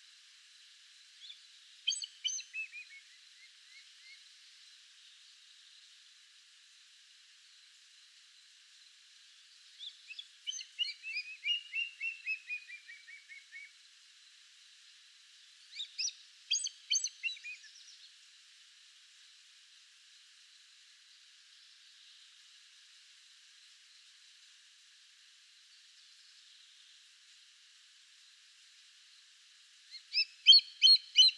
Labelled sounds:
Common Black Hawk (Buteogallus anthracinus)
- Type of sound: call